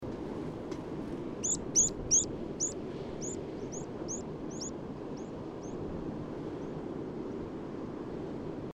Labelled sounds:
European Rock Pipit (Anthus petrosus)
- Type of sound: call
- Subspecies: littoralis
- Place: Tendring District, Essex, England, United Kingdom
- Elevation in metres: 0
- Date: 2019-01-23 11:30